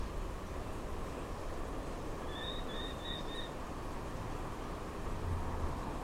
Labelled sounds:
Little Grebe (Tachybaptus ruficollis)
- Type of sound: flight call, nocturnal flight call
- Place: Great Britain (near Winchester), Hampshire, England, United Kingdom
- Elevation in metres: 40
- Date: 2020-04-25 22:48